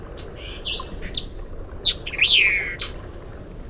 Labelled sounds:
Thick-billed Vireo (Vireo crassirostris)
- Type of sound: song
- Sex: male
- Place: San Salvador, Bahamas
- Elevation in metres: 0
- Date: 2011-11-26
- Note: Two males singing - one farther away, then a different one closer